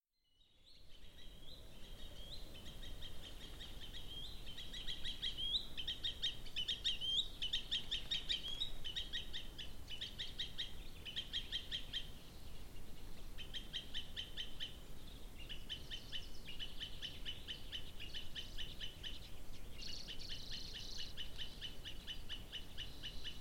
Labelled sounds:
Green Sandpiper (Tringa ochropus)
- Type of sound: song
- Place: Sala, Västmanlands län, Sweden
- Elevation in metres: 100
- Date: 2017-04-19 10:00
- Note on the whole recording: Green Sandpiper calling and then produced piqued calls over a tree-top breeding territory. In the background are trills from Mealy Redpoll and (near the end) bubbling from Black Grouse